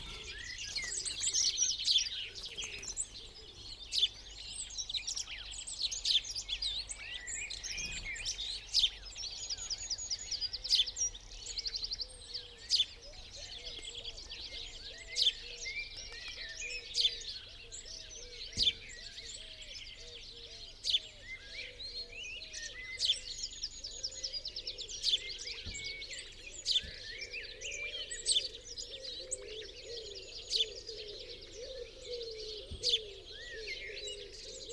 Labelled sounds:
Dunnock (Prunella modularis)